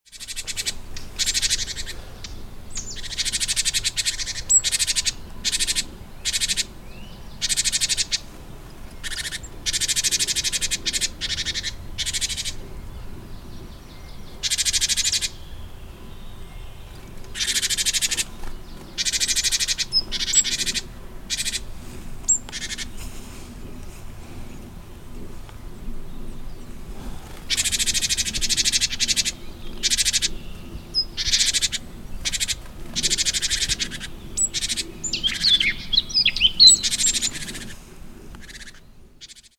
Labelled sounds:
Great Tit (Parus major)
- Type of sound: alarm call
- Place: Le Hucel, Thollon-les-Mémises, Haute-Savoie, France
- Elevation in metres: 900
- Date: 2013-04-23